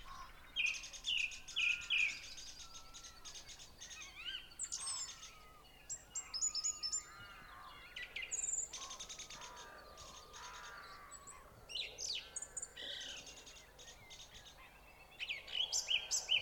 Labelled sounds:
Song Thrush (Turdus philomelos)